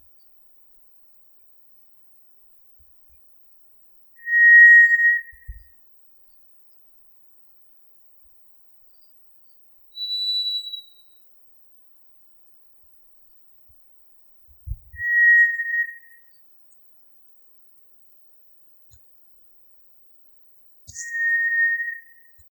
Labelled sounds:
White's Thrush (Zoothera aurea)
- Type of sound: song